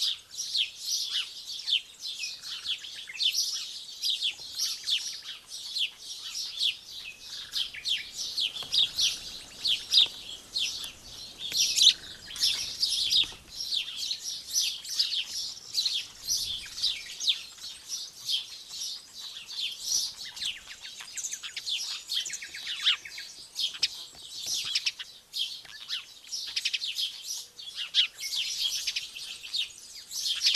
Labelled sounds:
House Sparrow (Passer domesticus)